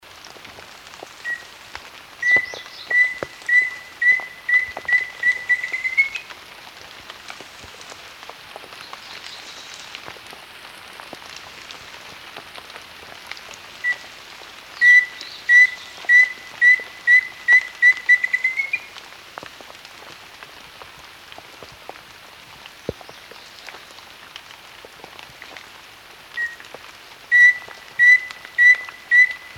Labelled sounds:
Chestnut-naped Antpitta (Grallaria nuchalis)
- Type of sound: song
- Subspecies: nuchalis
- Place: Zamora-Chinchipe: camp on Ventanilla-Christopher Parson trail, Reserva Tapichalaca, Ecuador
- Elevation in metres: 2650
- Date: 2005-09-09 06:30